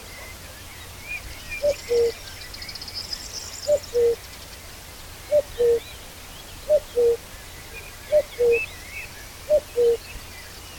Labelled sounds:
Common Cuckoo (Cuculus canorus)
- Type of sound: song